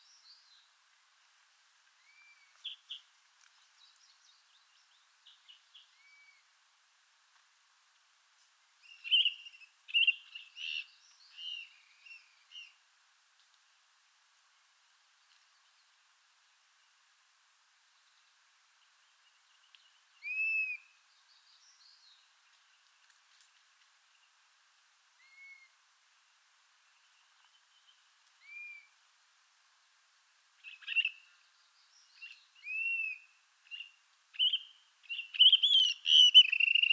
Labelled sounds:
Dusky-capped Flycatcher (Myiarchus tuberculifer)